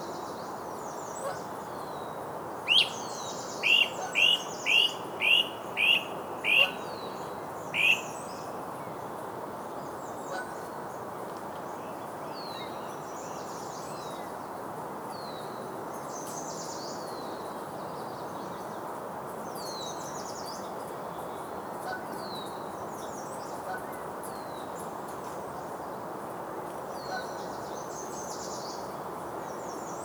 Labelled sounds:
Great Crested Flycatcher (Myiarchus crinitus)
- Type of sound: song